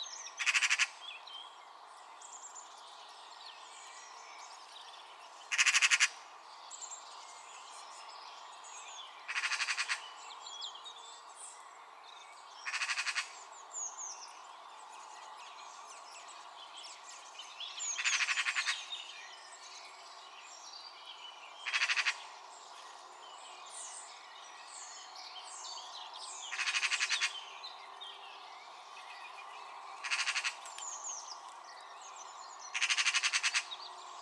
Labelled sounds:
Eurasian Magpie (Pica pica)
- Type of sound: call